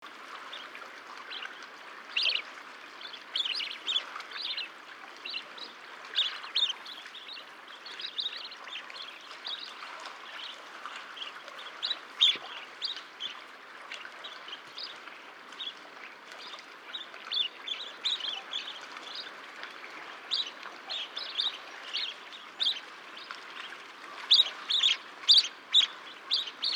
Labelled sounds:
Aleutian Tern (Onychoprion aleuticus)
- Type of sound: call
- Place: Nome, Nome Census Area, Alaska, United States
- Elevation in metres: 0
- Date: 2017-06-05 13:23